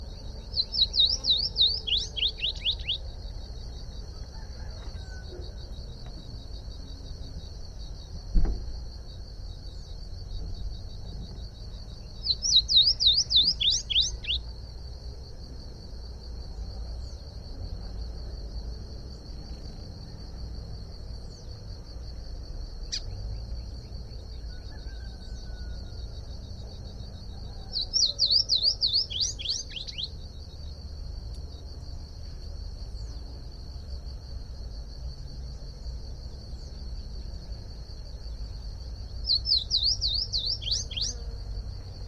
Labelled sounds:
Cinnamon-rumped Seedeater (Sporophila torqueola)
- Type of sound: ROOSTER IN FAR BACK, song
- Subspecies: torqueola
- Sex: male
- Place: CAmino a los limones Tlayecac Morelos, Mexico
- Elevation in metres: 1400
- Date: 2016-07-13 09:00